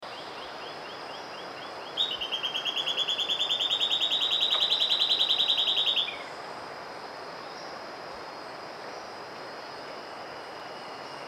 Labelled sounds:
Silvered Antbird (Sclateria naevia)
- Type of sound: song
- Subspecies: toddi
- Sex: male
- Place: Novo Progresso, State of Pará, Brazil
- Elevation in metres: 260
- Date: 2019-06-18 07:30